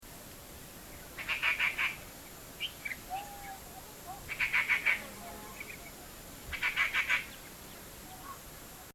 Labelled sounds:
Rufous Treepie (Dendrocitta vagabunda)
- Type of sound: call
- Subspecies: behni
- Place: Pabe Ghat, Pune, Maharashtra, India
- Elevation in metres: 950
- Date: 2014-09-23 11:13
- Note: This, XC207020 and XC207023 recordings show the variety in the calls of this corvid. They were all given by the same individual within few minutes of each other